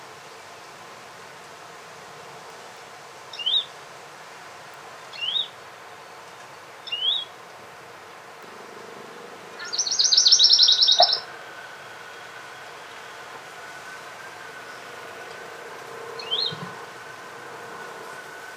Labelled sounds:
Western Bonelli's Warbler (Phylloscopus bonelli)
- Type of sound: call, song
- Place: Montpellier, Hérault, Occitanie, France
- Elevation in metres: 40
- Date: 2023-03-25 08:39